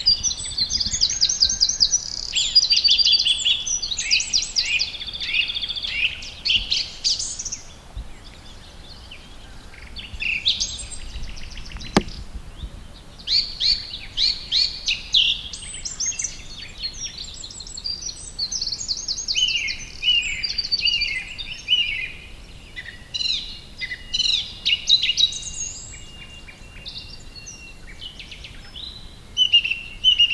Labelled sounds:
Song Thrush (Turdus philomelos)
- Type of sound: song